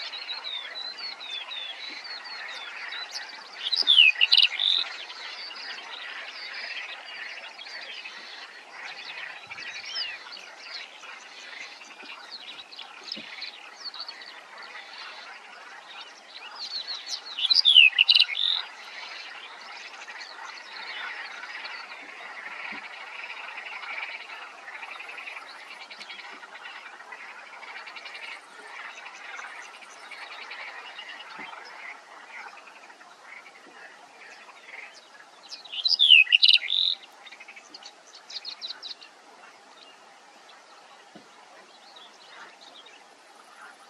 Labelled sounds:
Black-headed Bunting (Emberiza melanocephala)
- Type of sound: song